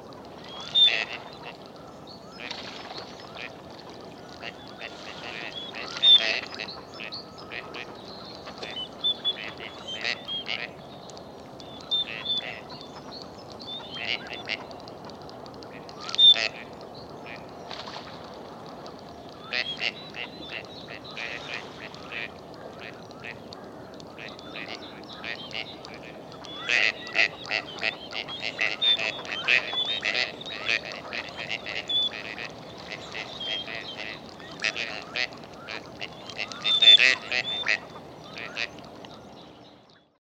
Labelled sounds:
Gadwall (Mareca strepera)
- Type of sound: call